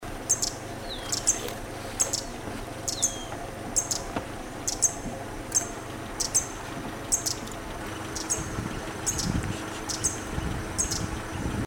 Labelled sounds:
Lesser Violetear (Colibri cyanotus)
- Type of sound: call
- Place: Plan del Rio Tarqui, Colombia
- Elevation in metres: 1500
- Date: 2021-01-18 15:30